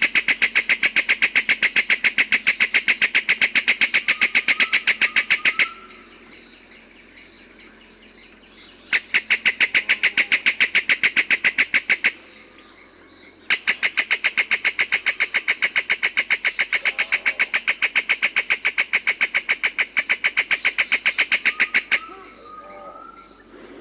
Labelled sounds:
Ringed Kingfisher (Megaceryle torquata)
- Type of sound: call